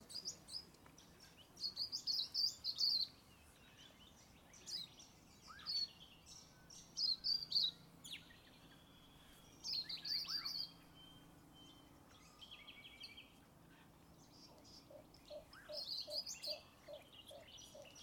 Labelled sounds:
Spotless Crake (Zapornia tabuensis)
- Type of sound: call
- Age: adult
- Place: Herdsman Lake, City of Stirling, Western Australia, Australia
- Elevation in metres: 10
- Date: 2021-09-19 07:00
- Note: High-pass filter run in Audacity to remove background noise. Black-backed Bittern (Ixobrychus dubius) calling in background near to the end of the recording. One Spotless Crake foraging near to aquatic plants on the surface of the water and amongst the base of small shrubs in the water. Weather cloudy and cool (cloud cover >80%)